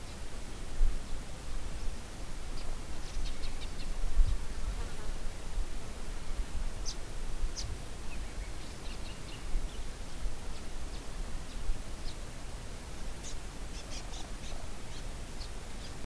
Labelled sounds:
Scaly-feathered Weaver (Sporopipes squamifrons)
- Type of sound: call